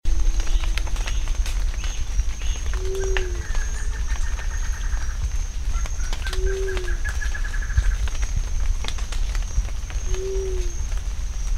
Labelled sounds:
Ruddy Quail-Dove (Geotrygon montana)
- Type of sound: song
- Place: Caratinga, Caratinga, Minas Gerais, Brazil
- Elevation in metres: 600
- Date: 2016-02-12 10:00